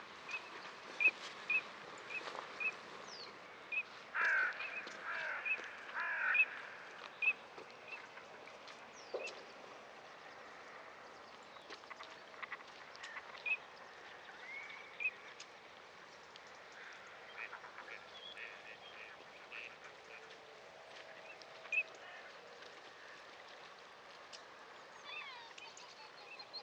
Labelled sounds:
Eurasian Teal (Anas crecca)
- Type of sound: call
- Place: Saulgé, Vienne, Aquitaine-Limousin-Poitou-Charentes, France
- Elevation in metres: 130
- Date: 2021-01-17 09:00